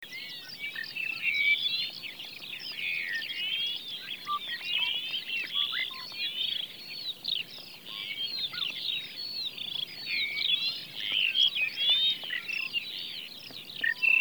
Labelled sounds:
Dupont's Lark (Chersophilus duponti)
- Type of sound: flight call, song
- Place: Tierra de Molina (near Tortuera), Guadalajara, Castile-La Mancha, Spain
- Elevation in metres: 1100
- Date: 1994-05-13 05:30